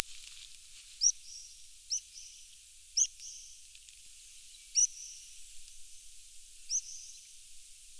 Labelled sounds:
Water Pipit (Anthus spinoletta)
- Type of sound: alarm call
- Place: Parco Nazionale dell'Appennino Lucano Val d'Agri - Lagonegrese, Potenza, Basilicata, Italy
- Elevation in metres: 1300
- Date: 2016-11-09 10:00